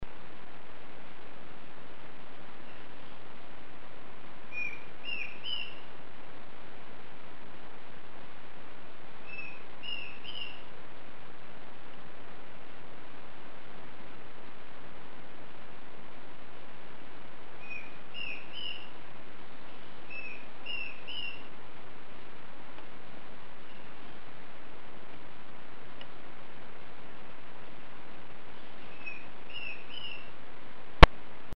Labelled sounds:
Cundinamarca Antpitta (Grallaria kaestneri)
- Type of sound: song
- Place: FARALLON DE MEDINA, Colombia
- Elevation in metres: 2000
- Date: 2008-03-21 08:00